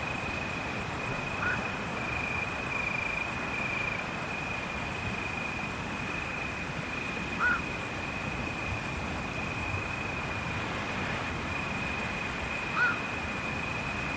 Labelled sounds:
Black-crowned Night Heron (Nycticorax nycticorax)
- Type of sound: nocturnal flight call
- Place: Carolles, Manche, Normandie, France
- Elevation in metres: 40
- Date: 2021-08-20 00:00